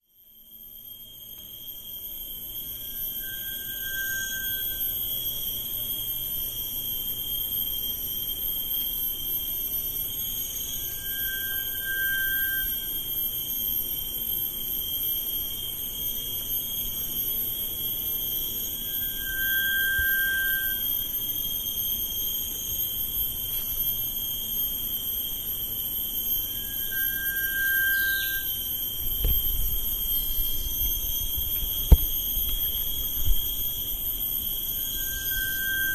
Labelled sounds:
Rail-babbler (Eupetes macrocerus)
- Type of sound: call, song
- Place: Panti Bird Sanctuary, Johor, Malaysia
- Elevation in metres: 30
- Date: 2014-08-01 16:30